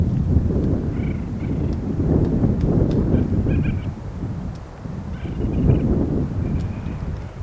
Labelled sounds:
White-breasted Nuthatch (Sitta carolinensis)
- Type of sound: call
- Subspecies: tenuissima
- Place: South of South Fork Lakes, South Fork Cottonwood Creek Trail, Tulare County, California, United States
- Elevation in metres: 3300
- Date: 2016-07-16 16:43
- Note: Recorded at a distance of about 30 m at the edge of a meadow with foxtail pine and lodgepole pine. Equipment: Sony PCM-M10 recorder and a Sennheiser MKE-400 microphone. Modifications to the file: cropped